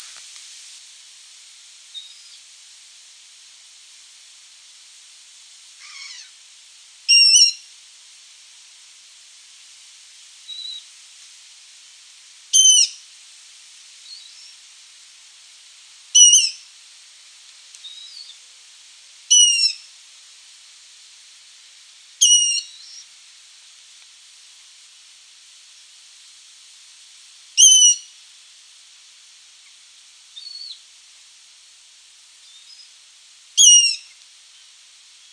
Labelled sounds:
Water Rail (Rallus aquaticus)
- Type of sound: call
- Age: adult, juvenile
- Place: Ladywalk Nature Reserve, Warwickshire, England, United Kingdom
- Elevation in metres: 80
- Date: 2019-08-16 09:30
- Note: Adult (louder calls) calling to chick (quieter calls). Both birds seen